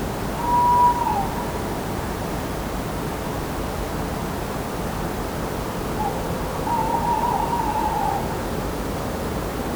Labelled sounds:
Tawny Owl (Strix aluco)
- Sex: male
- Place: Rotterdam, Rotterdam, Zuid-Holland, Netherlands
- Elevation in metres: 0
- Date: 2024-03-26 23:00
- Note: Noise reduction